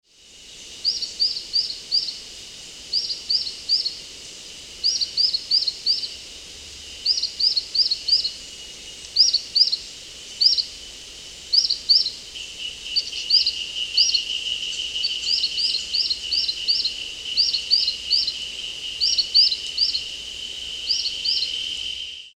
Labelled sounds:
Rough-legged Tyrannulet (Phyllomyias burmeisteri)
- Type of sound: song
- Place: Tijuca National Park, Rio de Janeiro, RJ, Brazil
- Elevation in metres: 600
- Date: 2020-09-04 09:22
- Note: Gravado a grande distância, sem conseguir apontar a parabólica corretamente para a ave